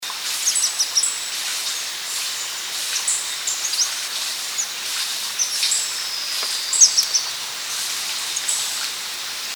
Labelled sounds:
Rufous-lored Tyrannulet (Phylloscartes flaviventris)
- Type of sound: call
- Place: Rancho Grande, Parque Nacional Henri Pittier, Aragua, Venezuela
- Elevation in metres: 1160
- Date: 2005-10-13 10:45
- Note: long interval deleted